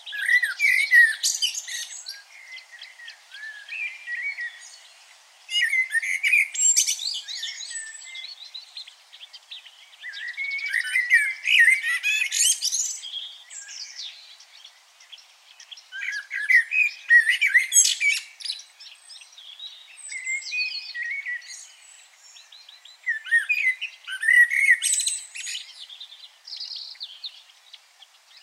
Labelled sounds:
Common Blackbird (Turdus merula)
- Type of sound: song